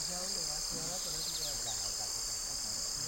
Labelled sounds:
Papuan Spine-tailed Swift (Mearnsia novaeguineae)
- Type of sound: flight call
- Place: Waropko, Kabupaten Boven Digoel, Papua, Indonesia
- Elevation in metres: 200
- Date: 2012-10-02 17:24
- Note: I indicated in my notes at the time that these recordings are Papuan Spinetails (which were defenitely around at the time of the recording) but the description of the vocalisations of this species do not seem to match well with these recordings, which is why I prefer to keep them as "uncertain" or "to be confirmed" here